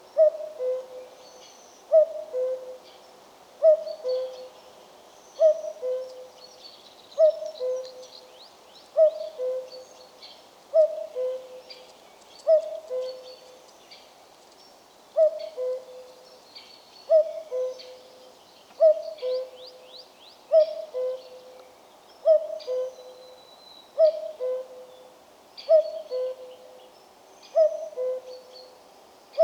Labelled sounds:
Common Cuckoo (Cuculus canorus)
- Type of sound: song
- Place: Höjden, Äspnäs, Strömsund Municipality, Jamtland County, Sweden
- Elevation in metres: 380
- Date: 2023-06-25 05:35